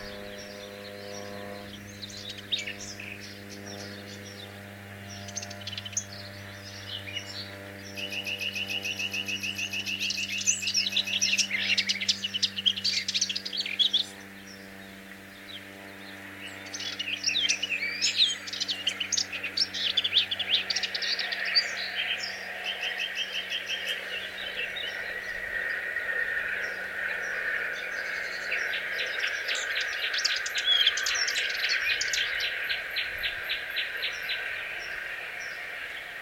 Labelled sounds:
Eastern Subalpine Warbler (Curruca cantillans)
- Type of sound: song